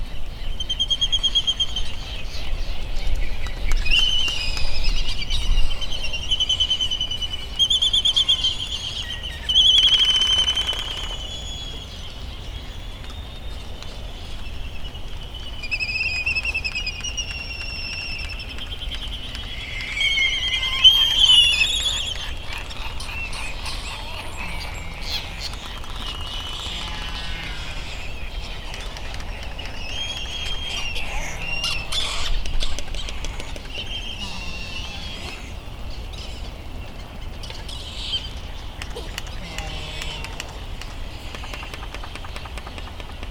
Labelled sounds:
Laysan Albatross (Phoebastria immutabilis)